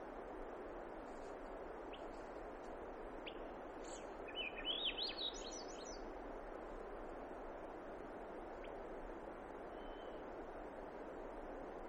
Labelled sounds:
Swainson's Thrush (Catharus ustulatus)
- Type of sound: song